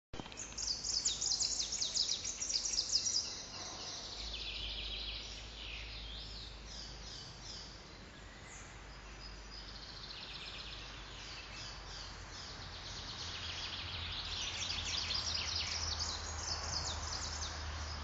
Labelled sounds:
Greenish Warbler (Phylloscopus trochiloides)
- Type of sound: song
- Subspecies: viridanus
- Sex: male
- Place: Krąpiewo, Bydgoszcz County, Kuyavian-Pomeranian Voivodeship, Poland
- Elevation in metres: 120
- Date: 2013-06-06 11:30